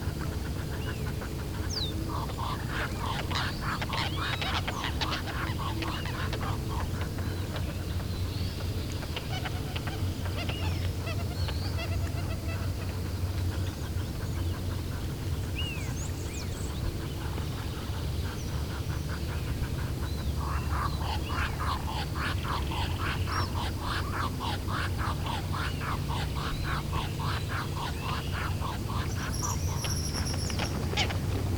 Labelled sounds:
Muscovy Duck (Cairina moschata)
- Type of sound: call